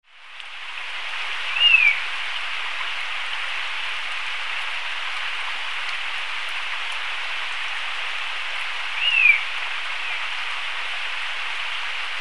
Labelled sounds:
Ocellated Tapaculo (Acropternis orthonyx)
- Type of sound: song
- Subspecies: infuscatus
- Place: Reserva Numbala, Palanda, Zamora Chinchipe, Ecuador
- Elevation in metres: 2900
- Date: 2021-05-30 07:30